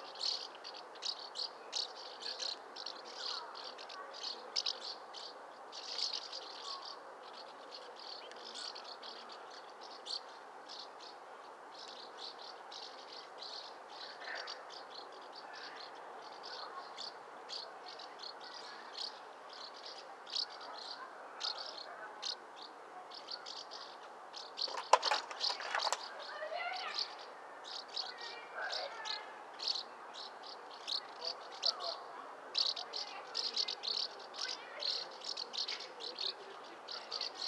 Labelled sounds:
Common House Martin (Delichon urbicum)
- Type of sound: flight call